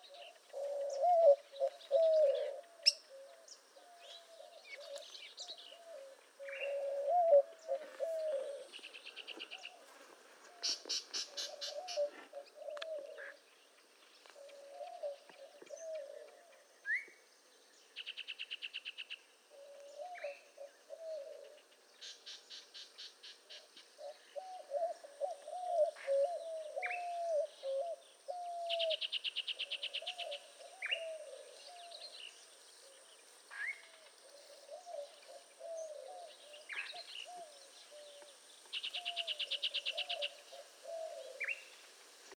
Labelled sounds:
White-winged Dove (Zenaida asiatica)
- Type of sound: song